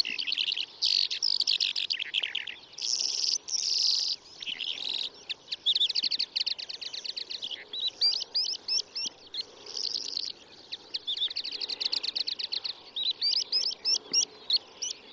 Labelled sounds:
Calandra Lark (Melanocorypha calandra)